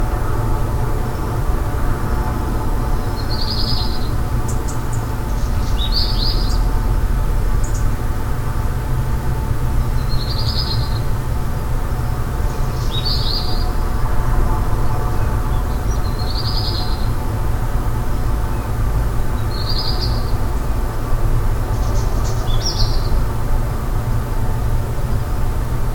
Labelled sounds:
Black Redstart (Phoenicurus ochruros)
- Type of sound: song
- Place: Trstená, Tvrdošín, Žilinský kraj, Slovakia
- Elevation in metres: 600
- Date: 2021-09-16 07:00